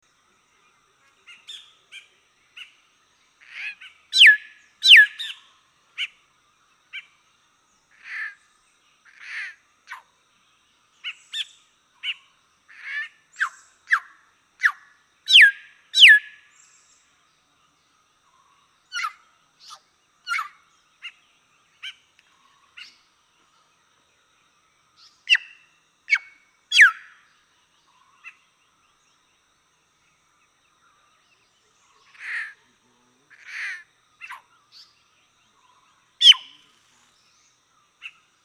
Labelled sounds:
Sri Lanka Hill Myna (Gracula ptilogenys)
- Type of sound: song
- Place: Sinharaja Forest Reserve, Sri Lanka
- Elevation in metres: 650
- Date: 2014-03-29 08:30
- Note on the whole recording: natural vocalization; song and calls from a pair of birds perched high in a dead tree at the edge of dense humid primary forest